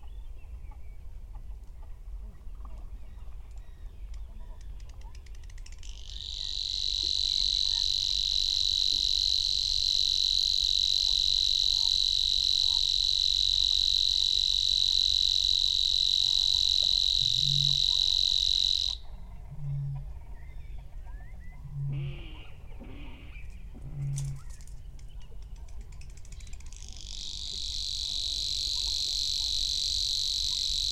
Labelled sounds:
Savi's Warbler (Locustella luscinioides)
- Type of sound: song